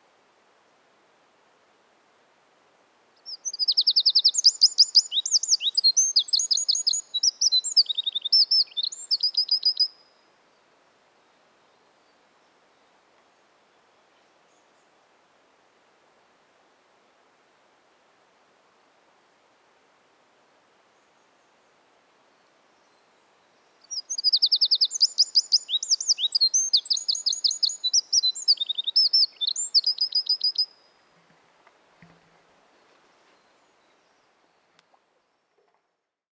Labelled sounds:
Eurasian Wren (Troglodytes troglodytes)
- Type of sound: song